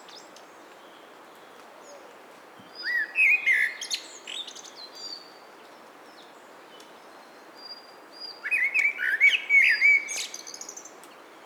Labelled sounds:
Common Blackbird (Turdus merula)
- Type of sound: song